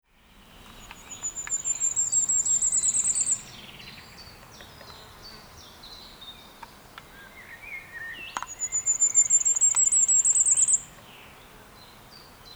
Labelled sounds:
Common Firecrest (Regulus ignicapilla)
- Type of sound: song
- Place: Naturpark Stromberg-Heuchelberg, Baden-Württemberg, Germany
- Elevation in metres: 400
- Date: 2015-04-21